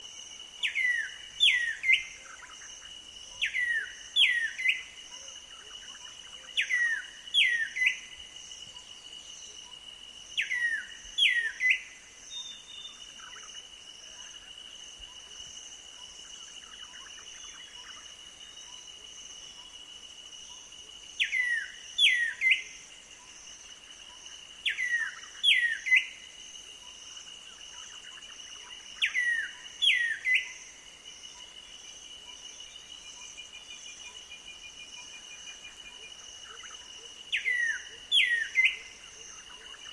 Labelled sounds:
African Emerald Cuckoo (Chrysococcyx cupreus)
- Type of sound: song
- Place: Parc National d'Azagny, Ivory Coast
- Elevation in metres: 10
- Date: 2016-09-17 11:00
- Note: Same bird as XC336129, with a different rythm